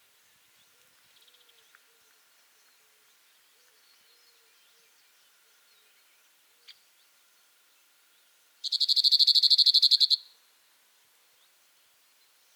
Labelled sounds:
Cirl Bunting (Emberiza cirlus)
- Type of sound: song